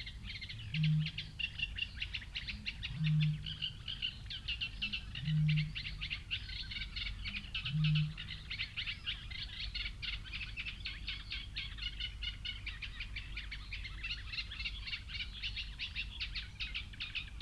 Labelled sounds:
Eurasian Bittern (Botaurus stellaris)
- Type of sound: song